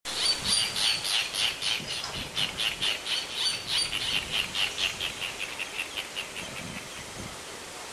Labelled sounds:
White Tern (Gygis alba)
- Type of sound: Cal
- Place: Baie Beau Vallon, Mahe, Seychelles
- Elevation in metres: 5
- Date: 2012-04-20
- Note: Flock of 4 birds roosting. Common on Mahe island